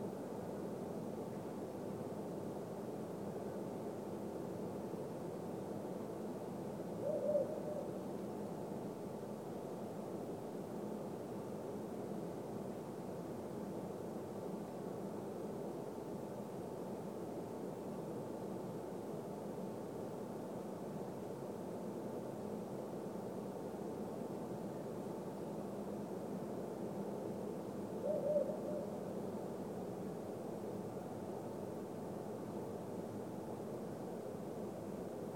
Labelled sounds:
Himalayan Owl (Strix nivicolum)
- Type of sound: song